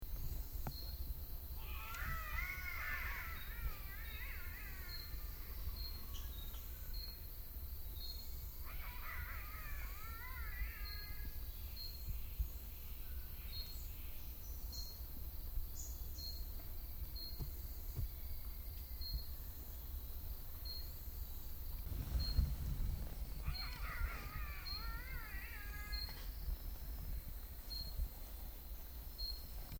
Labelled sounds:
Huon Catbird (Ailuroedus astigmaticus)
- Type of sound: call
- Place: Morobe Province, Papua New Guinea
- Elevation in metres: 220
- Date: 2017-08-10 09:00